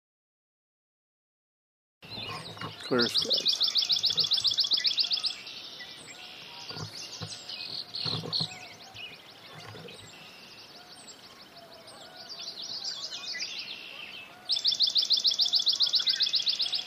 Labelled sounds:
Swamp Sparrow (Melospiza georgiana)
- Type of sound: song
- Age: adult
- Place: Harmony (near Panama), Chautauqua County, New York, United States
- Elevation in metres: 440
- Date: 2021-05-16 06:30
- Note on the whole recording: No filtering, normalizing nor noise reduction used. Background Species: Red-winged Blackbird, Canada Goose, Virginia Rail, Common Yellowthroat, American Crow, American Robin